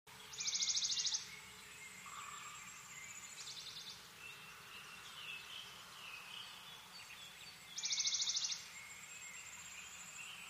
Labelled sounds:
Western Bonelli's Warbler (Phylloscopus bonelli)
- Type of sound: song
- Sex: male
- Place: Peña de francia, Salamanca, Castilla y León, Spain
- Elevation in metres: 1500
- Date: 2017-05-03